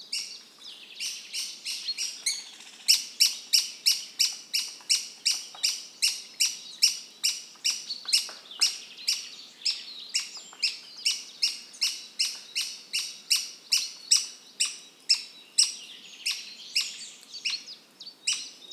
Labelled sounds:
Great Spotted Woodpecker (Dendrocopos major)
- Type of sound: call